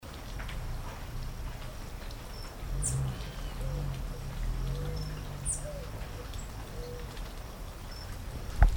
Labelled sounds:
Picazuro Pigeon (Patagioenas picazuro)
- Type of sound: song
- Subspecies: picazuro
- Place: Parque Nacional Itatiaia (Hotel Simon), Rio de Janeiro, Brazil
- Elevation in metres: 1080
- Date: 2004-02-23